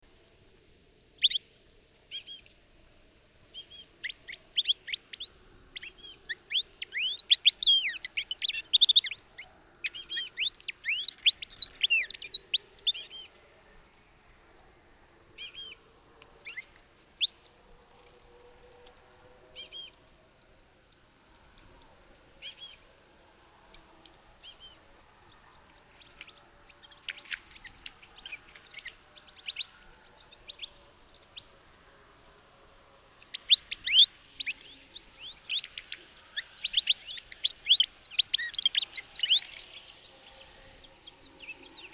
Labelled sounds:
Ethiopian Siskin (Serinus nigriceps)
- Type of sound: song
- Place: Sanetti Plateau, Ethiopia
- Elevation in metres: 4000
- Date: 2014-12-31 07:50
- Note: songs from a bird perched on top of a small bush in dense but short brushy habitat just above treeline